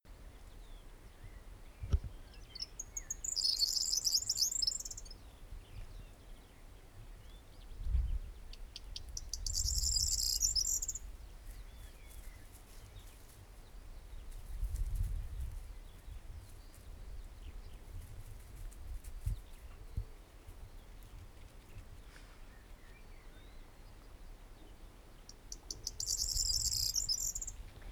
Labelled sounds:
Corn Bunting (Emberiza calandra)
- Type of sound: song
- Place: Gmina Góra (near Radosław), górowski, Dolnośląskie, Poland
- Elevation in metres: 80
- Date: 2020-04-21 18:45